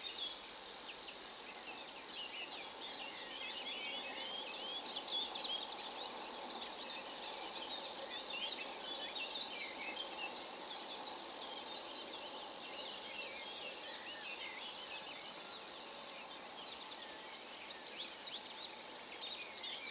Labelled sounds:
Savi's Warbler (Locustella luscinioides)